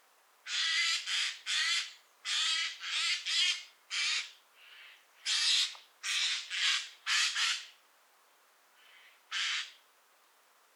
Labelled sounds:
Eurasian Jay (Garrulus glandarius)
- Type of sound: call
- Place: Głogów, Lower Silesian Voivodeship, Poland
- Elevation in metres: 130
- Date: 2020-08-05 19:40